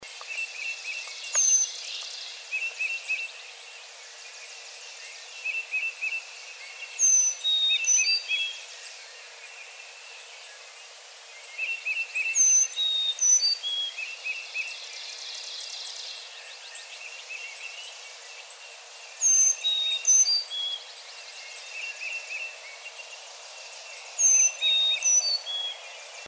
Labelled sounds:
Carolina Chickadee (Poecile carolinensis)
- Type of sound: song
- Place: Shad Landing St Pk, Worcester, Maryland, United States
- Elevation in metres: 0
- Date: 1995-04-29
- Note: Natural dawn song from a bird in canopy of disturbed loblolly pine woodland